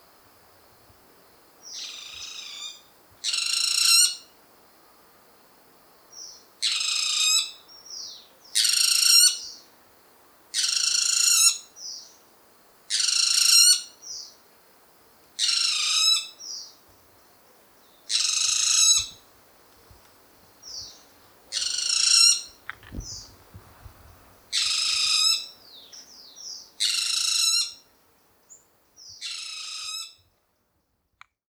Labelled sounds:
Boat-billed Flycatcher (Megarynchus pitangua)
- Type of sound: call